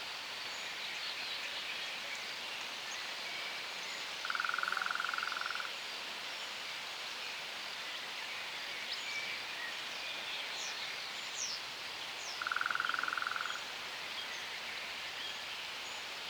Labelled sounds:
Lesser Spotted Woodpecker (Dryobates minor)
- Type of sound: drumming